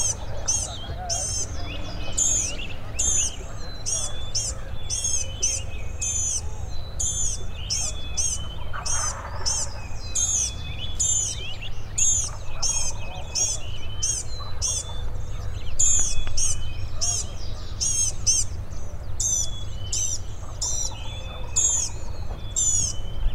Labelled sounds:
Blue-grey Gnatcatcher (Polioptila caerulea)
- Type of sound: call